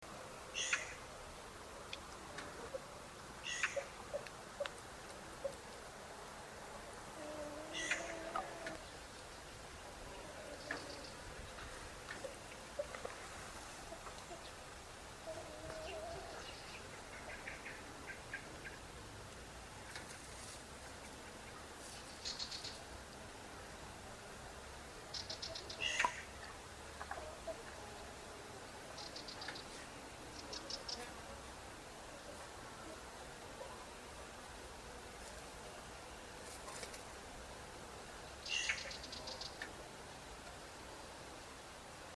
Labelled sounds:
Eurasian Magpie (Pica pica)
- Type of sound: call
- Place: Briteiros (Santo Estêvão), Guimarães, Braga, Portugal
- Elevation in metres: 130
- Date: 2019-09-14 16:11